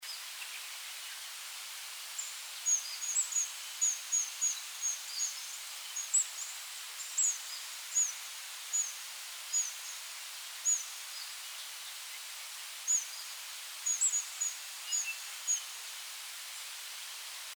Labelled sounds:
Kandt's Waxbill (Estrilda kandti)
- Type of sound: call
- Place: Mgahinga National Park, Kisoro, Uganda
- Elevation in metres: 2400
- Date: 2015-02-24 08:17
- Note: One individual perched at low height. Habitat: secondary growth forest